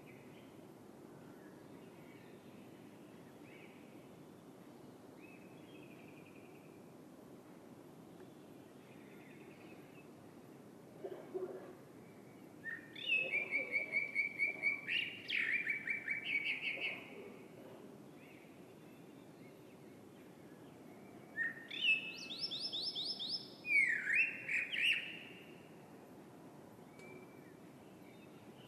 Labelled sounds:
Chinese Blackbird (Turdus mandarinus)